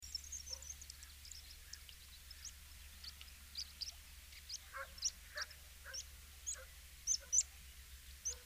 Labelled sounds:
Meadow Pipit (Anthus pratensis)
- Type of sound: call
- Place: Nowe Brachowice, Poland
- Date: 2012-03-17 16:30
- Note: fling off 8 birds